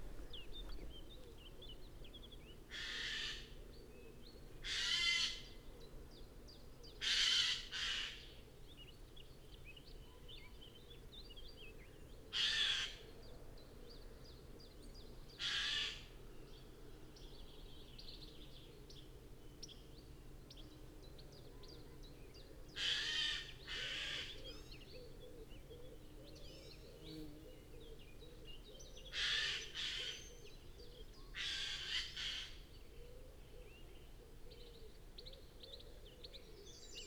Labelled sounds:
Eurasian Jay (Garrulus glandarius)
- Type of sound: call
- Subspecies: glandarius
- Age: adult
- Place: Ryedale District (near West Lutton), North Yorkshire, England, United Kingdom
- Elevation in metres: 100
- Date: 2022-04-18 08:17
- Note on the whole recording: Jay call ... not edited ... background noise